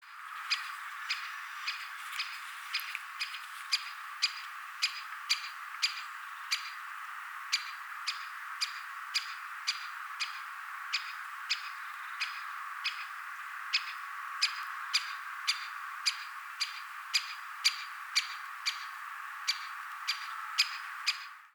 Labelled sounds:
Great Spotted Woodpecker (Dendrocopos major)
- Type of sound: call
- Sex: female
- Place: Mława (near Mlawa), Mława County, Masovian Voivodeship, Poland
- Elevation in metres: 140
- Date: 2013-08-17 18:30
- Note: Bird is a hybrid - Dendrocopos major x Dendrocopos syriacus. Habitat: garden. Bird was calling on the top of Larch